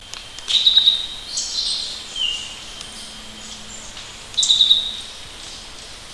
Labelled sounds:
Yellow-throated Euphonia (Euphonia hirundinacea)
- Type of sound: call
- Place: La Jungla, Los Tuxtlas, Vera Cruz, Mexico
- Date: 2003-04-06 12:15
- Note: ID certainty 80%. (Archiv. tape 161 side B track 8 seq. A)